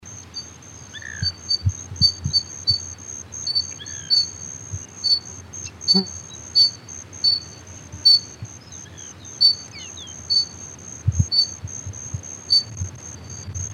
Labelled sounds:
Dwarf Tinamou (Taoniscus nanus)
- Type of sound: call
- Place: Córrego Batalha, Guarda-Mor, Minas Gerais, Brazil
- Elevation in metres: 950
- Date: 2005-12-28 08:00